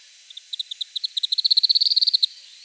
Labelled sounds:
Tropical Kingbird (Tyrannus melancholicus)
- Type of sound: song
- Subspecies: satrapa
- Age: adult
- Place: Tres de Mayo, Emiliano Zapata, Morelos, Mexico
- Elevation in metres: 1500
- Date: 2020-07-26 08:00